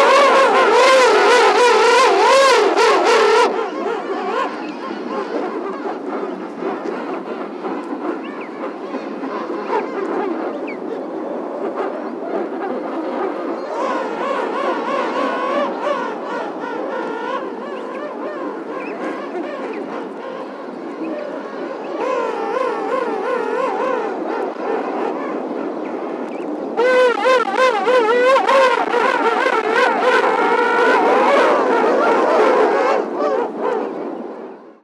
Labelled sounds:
King Penguin (Aptenodytes patagonicus)
- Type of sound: call